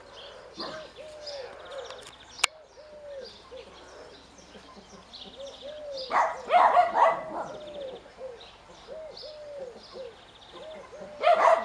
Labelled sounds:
Common Wood Pigeon (Columba palumbus)
- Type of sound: song